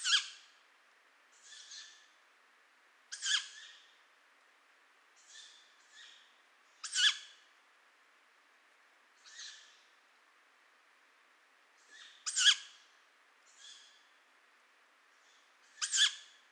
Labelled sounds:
Tawny Owl (Strix aluco)
- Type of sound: begging call